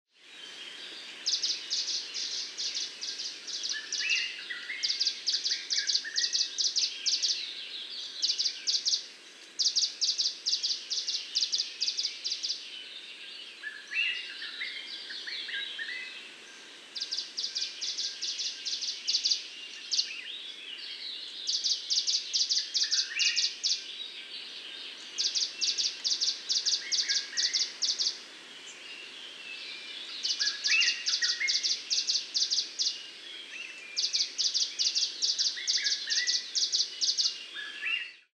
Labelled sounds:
Chapin's Apalis (Apalis chapini)
- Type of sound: song
- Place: Chowo forest, Nyika NP, Zambia
- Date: 2017-12-09 05:15